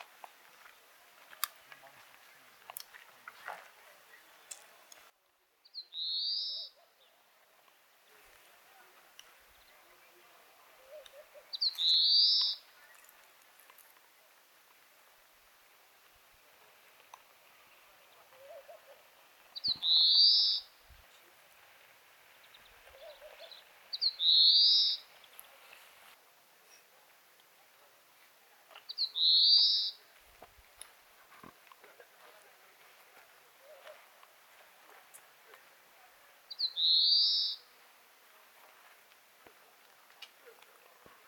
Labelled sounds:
European Greenfinch (Chloris chloris)
- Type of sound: call
- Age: adult
- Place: Uum Sayhoun, Wadi Musa, Ma'an Governorate, Jordan
- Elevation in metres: 900
- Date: 2022-04-24 09:00
- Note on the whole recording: Single individual calling from trees